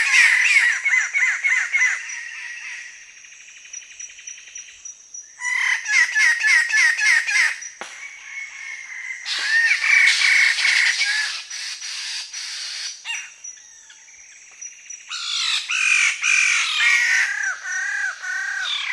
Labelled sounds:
Standardwing (Semioptera wallacii)